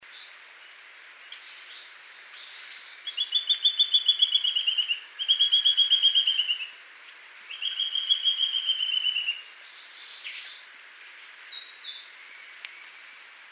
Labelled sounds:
Rufous-backed Antvireo (Dysithamnus xanthopterus)
- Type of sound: song in duet
- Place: Itatiaia National Park. Agulhas Negras road, Brazil
- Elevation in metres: 2100
- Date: 2004-07-04 08:49
- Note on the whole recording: High altitude montane forest